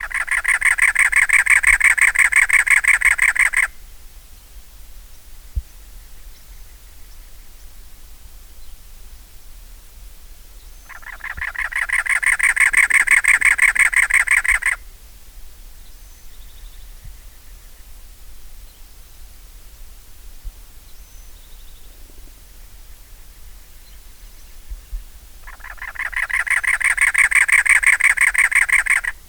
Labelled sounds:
Cactus Wren (Campylorhynchus brunneicapillus)
- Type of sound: alarm call, song
- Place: Bulldog Knolls, Utah, United States
- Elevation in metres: 1000
- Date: 2013-04-11 07:30
- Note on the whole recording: Started singing and ended with some agitation calls I've not heard before. Some poor noise in the recording that I was not able to filter out without more adverse effects. Bird was vocalizing from Saltbrush and Joshua Trees. As many as 4 singing in the area